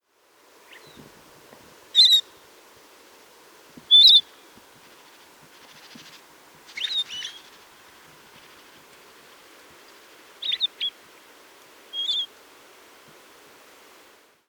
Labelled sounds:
Pine Grosbeak (Pinicola enucleator)
- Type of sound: flight call, wingbeats
- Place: Sandvika, Lierne, Trøndelag, Norway
- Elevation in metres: 480
- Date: 2021-10-21 09:50